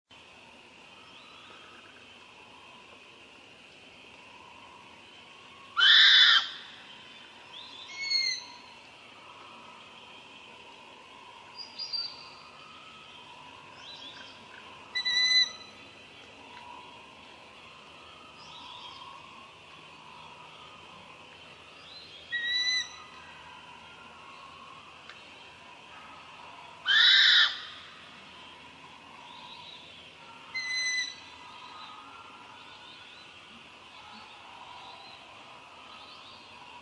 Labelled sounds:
Striped Owl (Asio clamator)
- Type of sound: call
- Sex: female
- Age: juvenile
- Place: Estancia La Candelaria, Buenos Aires, Argentina
- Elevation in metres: 30
- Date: 1978-07-31 19:00
- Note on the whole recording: Calls of a recently fledged owl chick (higher pitched, with harmonics) perched low in a tree, and those of its female parent. In background calls from whistling ducks (Dendrocygna) and other aquatic birds from a nearby marsh. This is one of my oldest bird recordings. The original lasts 20 minutes